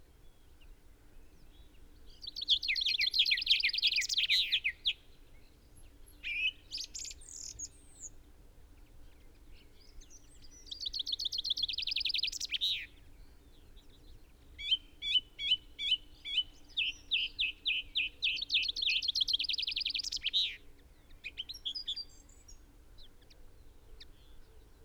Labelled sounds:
Song Thrush (Turdus philomelos)
- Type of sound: song
- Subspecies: clarkei
- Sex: male
- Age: adult
- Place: Ryedale District (near Helperthorpe), North Yorkshire, England, United Kingdom
- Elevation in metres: 90
- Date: 2021-05-08 06:14